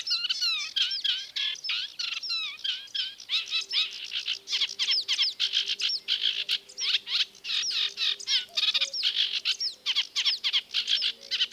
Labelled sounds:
Eurasian Reed Warbler (Acrocephalus scirpaceus)
- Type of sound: song